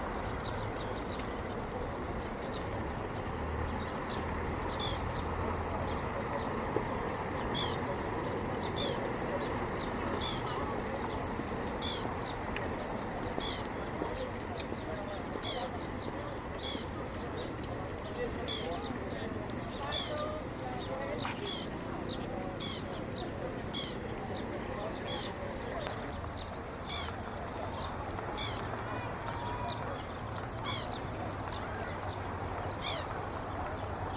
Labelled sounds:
Black-headed Gull (Chroicocephalus ridibundus)
- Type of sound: call